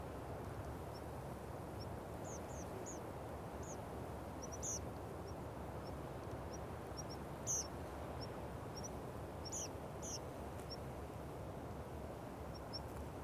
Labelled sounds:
Tree Pipit (Anthus trivialis)
- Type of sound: flight call
- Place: Grenen, Skagen, Frederikshavn Municipality, North Denmark Region, Denmark
- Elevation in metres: 0
- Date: 2022-05-17 12:25
- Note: migrating birds